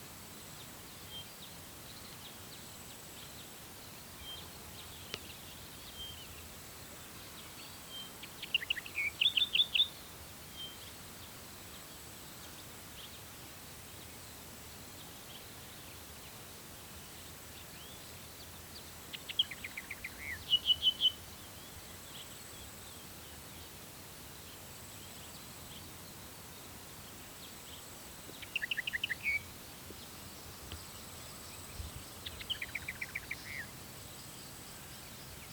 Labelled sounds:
African Yellow Warbler (Iduna natalensis)
- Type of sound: song